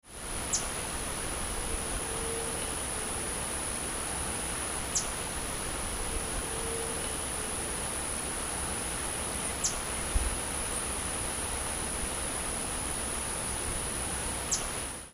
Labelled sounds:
American Redstart (Setophaga ruticilla)
- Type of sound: call
- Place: Lamanai Outpost Lodge, Belize
- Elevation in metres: 20
- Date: 2011-03-31